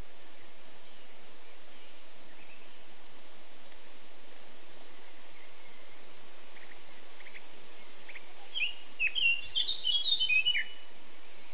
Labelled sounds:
Eurasian Blackcap (Sylvia atricapilla)
- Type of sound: song